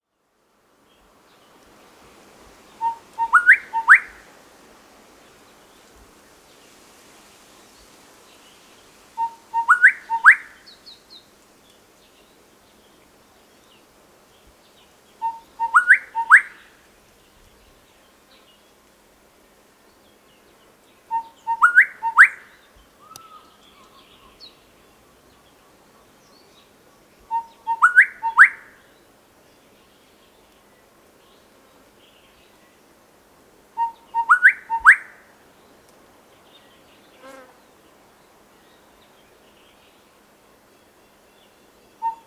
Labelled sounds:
Gorgeous Bushshrike (Telophorus viridis)
- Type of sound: song
- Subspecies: quadricolor
- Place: Mtubatuba (near Saint Lucia Estuary), North Uthungulu, KwaZulu-Natal, South Africa
- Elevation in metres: 20
- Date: 2017-11-30 08:30